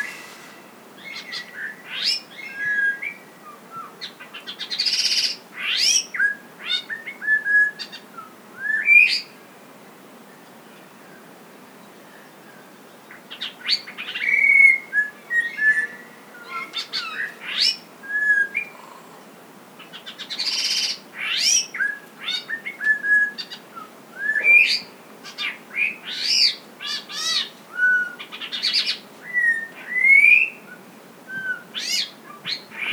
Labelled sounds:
Greater Ground Robin (Amalocichla sclateriana)
- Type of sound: song